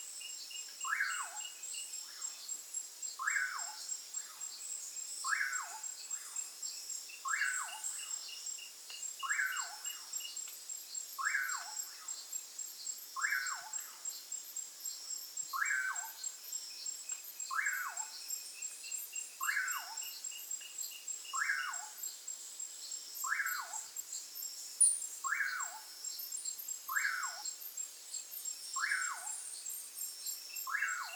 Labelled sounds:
Pauraque (Nyctidromus albicollis)
- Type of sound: song